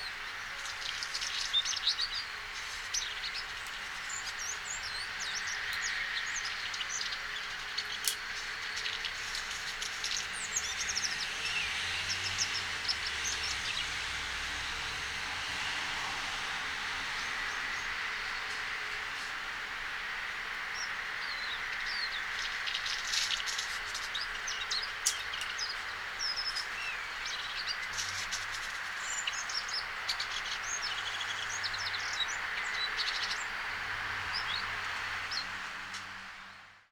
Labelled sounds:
Black Redstart (Phoenicurus ochruros)
- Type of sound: subsong